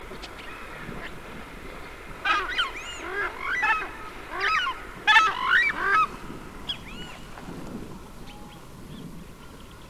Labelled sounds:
Southern Screamer (Chauna torquata)
- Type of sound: ID certainty 100%. (Archiv. tape 381 side B track 15 seq. B)